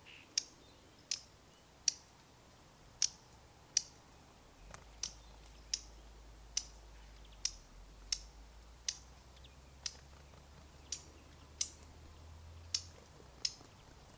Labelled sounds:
Blyth's Reed Warbler (Acrocephalus dumetorum)
- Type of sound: alarm call